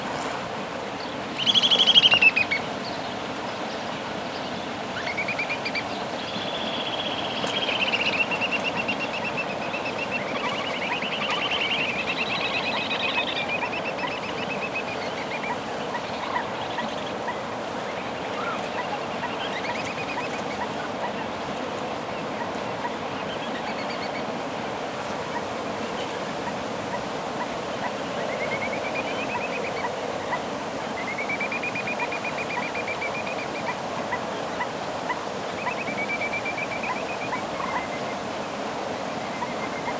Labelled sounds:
Iraq Babbler (Argya altirostris)
- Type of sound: song
- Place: Nizip, Gaziantep, Turkey
- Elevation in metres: 340
- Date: 2023-05-10 10:30